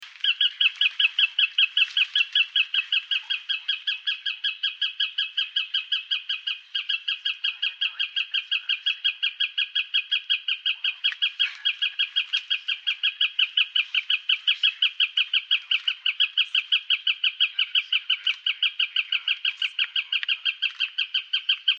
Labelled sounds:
Madagascar Flufftail (Sarothrura insularis)
- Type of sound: call
- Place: Vohiparara trail, Ranomafana NP, Fianarantsoa Prov., Madagascar
- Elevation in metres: 1173
- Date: 2010-11-12 13:07